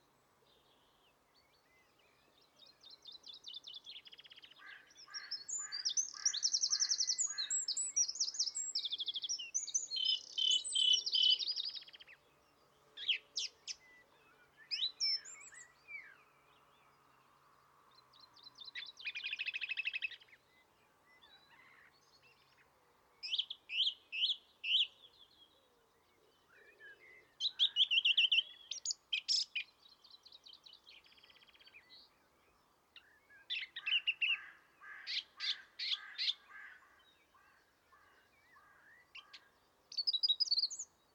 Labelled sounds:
Song Thrush (Turdus philomelos)
- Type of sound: song
- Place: Tara Hill, Wexford, County Wexford, Ireland
- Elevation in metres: 240
- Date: 2022-04-26 08:00